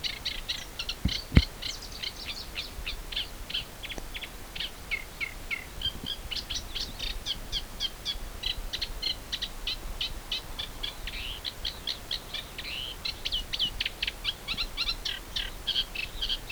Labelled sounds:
Eurasian Reed Warbler (Acrocephalus scirpaceus)
- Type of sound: song